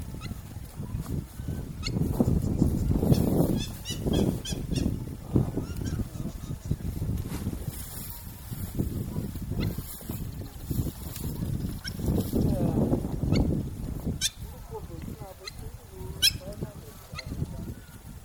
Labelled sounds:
Hamerkop (Scopus umbretta)
- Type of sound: call
- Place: Dunga Bay, Kisumu, Kenya
- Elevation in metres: 1140
- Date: 2010-09-07 13:15
- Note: several birds squabbling for fish guts from market, windy